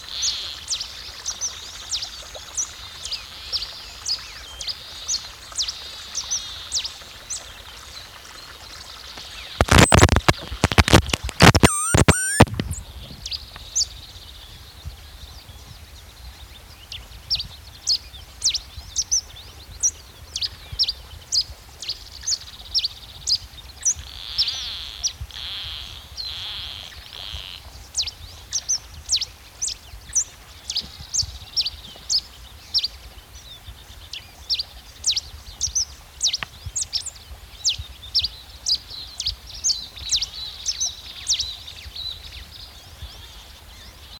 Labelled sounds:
Tucuman Mountain Finch (Poospiza baeri)
- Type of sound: song